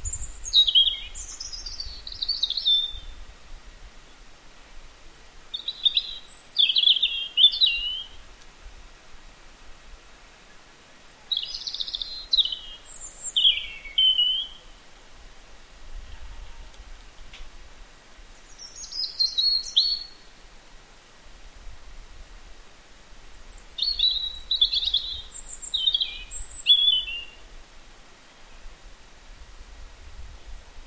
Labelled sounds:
European Robin (Erithacus rubecula)
- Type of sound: Song